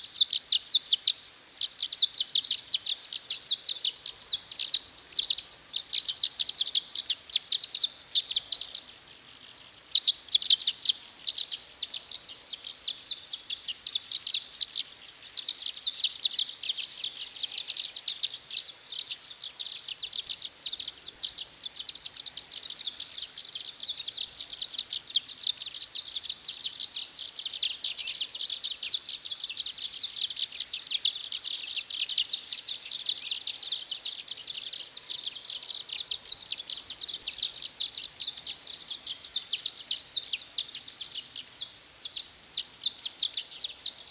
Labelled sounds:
Violet-green Swallow (Tachycineta thalassina)
- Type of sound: song